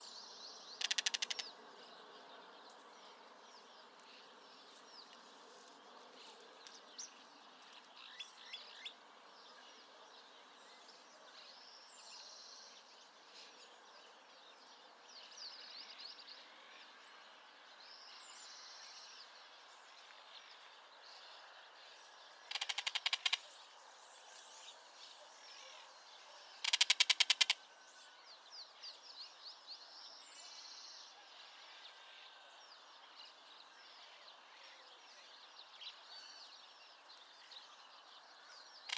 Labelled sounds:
Crested Caracara (Caracara plancus)
- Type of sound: call
- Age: adult
- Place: San Lorenzo Cacaotepec, San Lorenzo Cacaotepec, Oaxaca, Mexico
- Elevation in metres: 1600
- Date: 2021-06-20 08:30